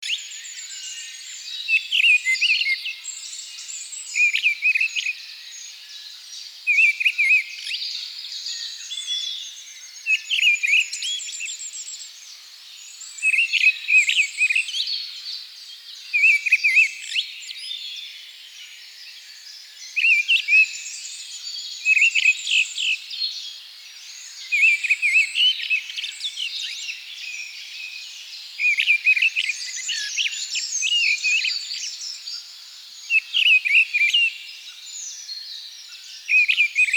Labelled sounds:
Mistle Thrush (Turdus viscivorus)
- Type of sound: song
- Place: Hagenheimer Wald near Hofstetten, Landsberg /Lech, Oberbayern, Bayern, Germany
- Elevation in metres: 700
- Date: 2011-04-25 05:44